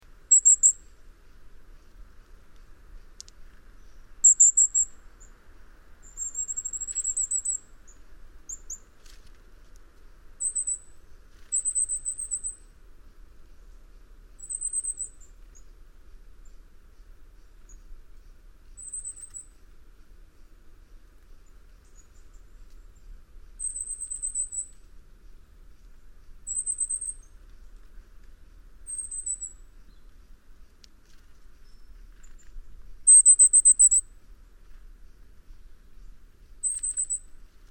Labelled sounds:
Common Firecrest (Regulus ignicapilla)
- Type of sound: call
- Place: Font de ferro (near Piera), Barcelona, Catalonia, Spain
- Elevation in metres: 550
- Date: 2016-07-21 08:41